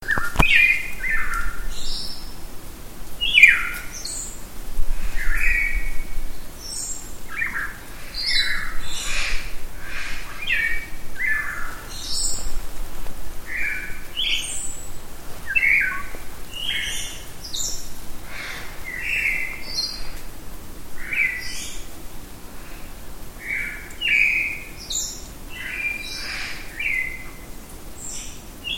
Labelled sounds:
Amami Thrush (Zoothera major)
- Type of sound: song
- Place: Yuwandake area, Amami Island, Japan
- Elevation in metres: 300
- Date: 2014-06-01 05:30